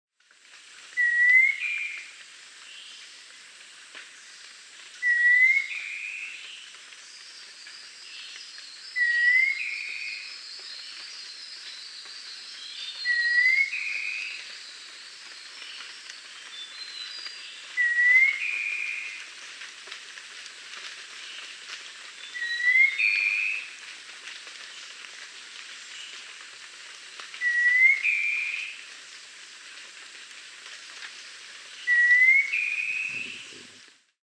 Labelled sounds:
Marbled Wren-Babbler (Turdinus marmoratus)
- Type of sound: song
- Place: Base of Old road to Fraser's Hill. The Gap, Pahang, Malaysia
- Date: 2014-05-27 08:30